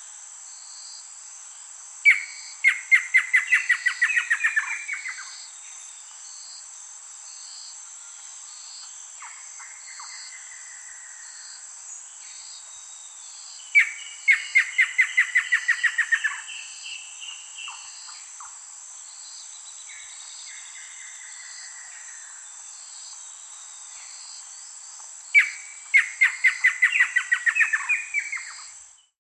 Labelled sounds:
White-lined Antbird (Myrmoborus lophotes)
- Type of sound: song